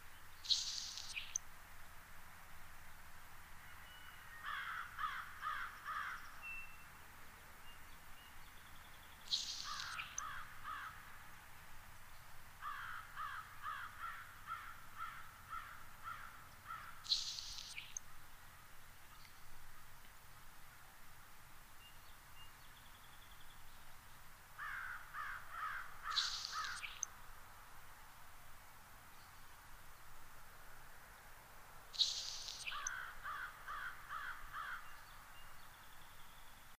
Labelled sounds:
Nelson's Sparrow (Ammospiza nelsoni)
- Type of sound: song